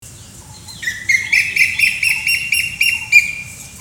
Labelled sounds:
Asian Koel (Eudynamys scolopaceus)
- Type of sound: call
- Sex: female
- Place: Yeoor hills, Thane, Maharashtra, India
- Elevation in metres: 110
- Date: 2015-04-19 08:31